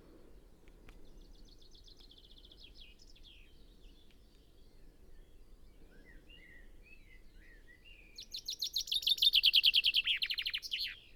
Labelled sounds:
Common Chaffinch (Fringilla coelebs)
- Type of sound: song